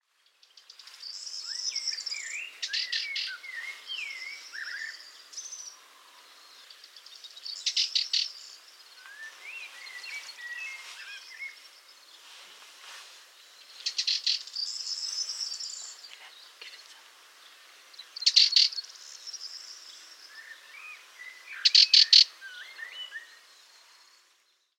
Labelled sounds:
Sardinian Warbler (Curruca melanocephala)
- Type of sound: call
- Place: L'Alt Empordà (near Rabós), Girona, Catalunya, Spain
- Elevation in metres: 60
- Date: 2022-04-12 16:30